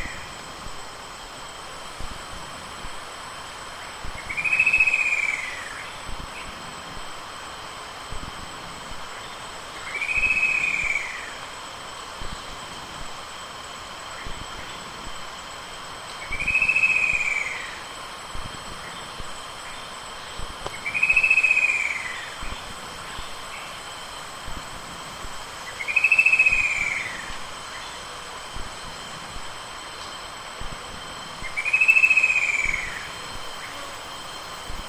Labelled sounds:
Yellow-billed Kingfisher (Syma torotoro)
- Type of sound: song